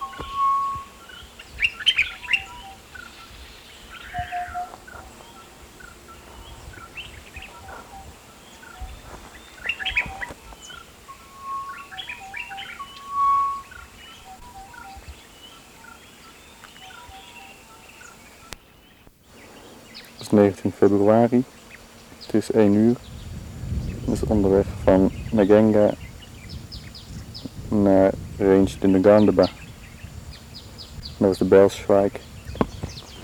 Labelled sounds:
Tropical Boubou (Laniarius major)
- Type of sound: song